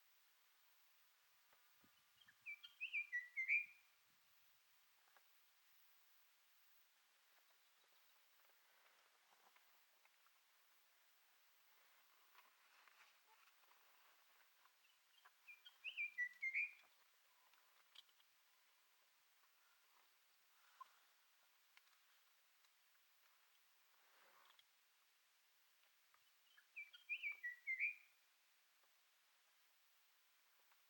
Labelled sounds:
Scott's Oriole (Icterus parisorum)
- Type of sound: song
- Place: Coronado National Forest, Santa Cruz County, Arizona, United States
- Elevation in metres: 1600
- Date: 2016-07-04 10:30